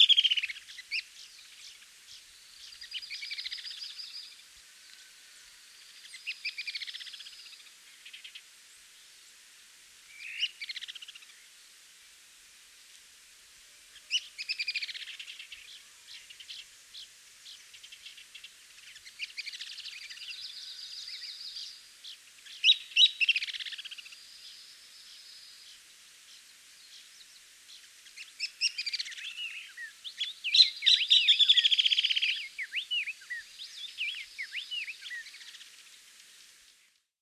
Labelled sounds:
Creamy-crested Spinetail (Cranioleuca albicapilla)
- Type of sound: song